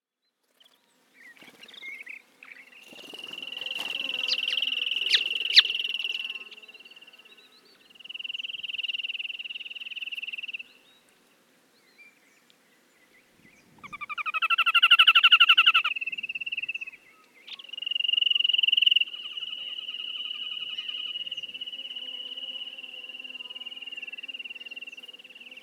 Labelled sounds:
Yellow-plumed Honeyeater (Ptilotula ornata)
- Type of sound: alarm call, call
- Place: Gluepot, South Australia, Australia
- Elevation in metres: 70
- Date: 2016-09-01 08:30
- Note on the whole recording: Various calls including probable alarm call